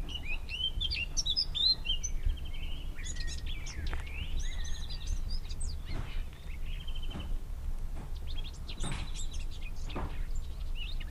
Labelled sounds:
Eurasian Blackcap (Sylvia atricapilla)